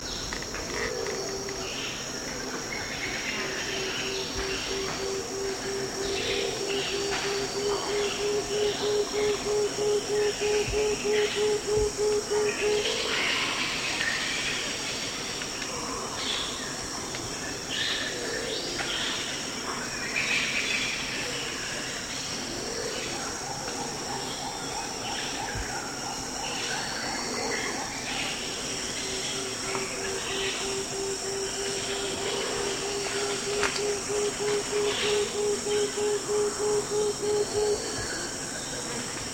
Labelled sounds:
Stephan's Emerald Dove (Chalcophaps stephani)
- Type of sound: song
- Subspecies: stephani
- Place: Kai Besar, Indonesia
- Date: 1998-03-26
- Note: Previously published on AVoCet as AV4959. Certainty: 100%. ID determined by: not specifically indicated; recordist normally sees birds recorded and indicates if any question. GPS: Estimate from Google Earth